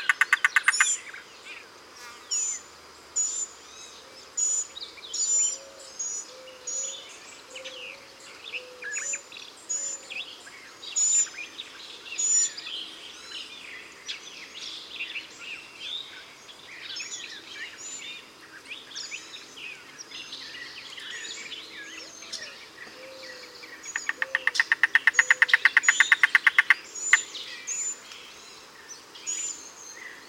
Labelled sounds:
Yellow-billed Cuckoo (Coccyzus americanus)